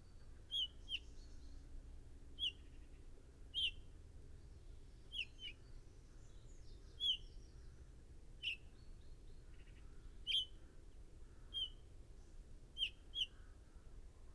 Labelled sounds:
Eurasian Bullfinch (Pyrrhula pyrrhula)
- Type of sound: call